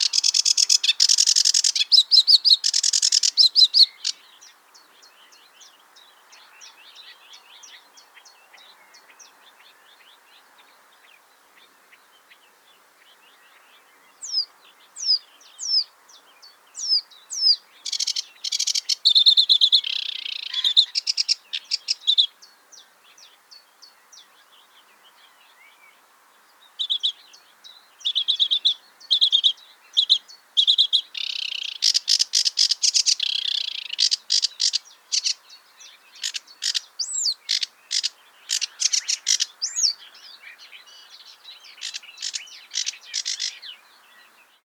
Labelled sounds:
Sedge Warbler (Acrocephalus schoenobaenus)
- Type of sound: song